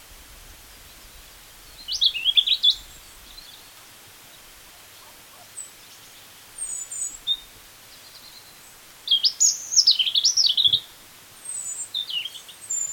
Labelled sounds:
European Robin (Erithacus rubecula)
- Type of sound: song